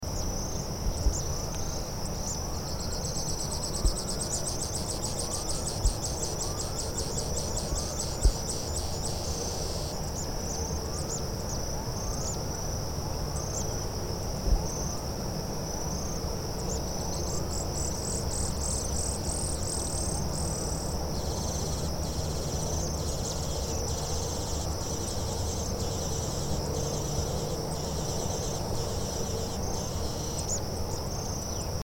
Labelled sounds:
Grassland Yellow Finch (Sicalis luteola)
- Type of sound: call, song
- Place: Minatitlan, refineria de SAnta Alejandrina, Veracruz, Mexico
- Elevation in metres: 40
- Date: 2013-03-27 08:00